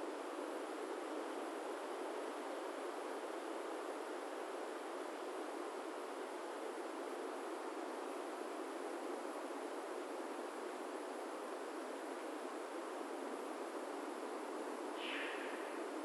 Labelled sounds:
Tawny Owl (Strix aluco)
- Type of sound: call